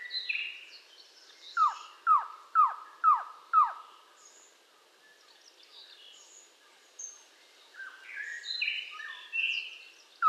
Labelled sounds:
Mountain Trogon (Trogon mexicanus)
- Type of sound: song